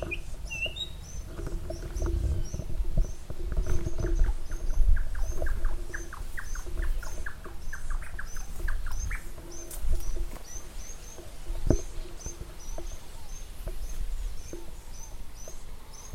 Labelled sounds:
Yellow Oriole (Icterus nigrogularis)
- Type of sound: song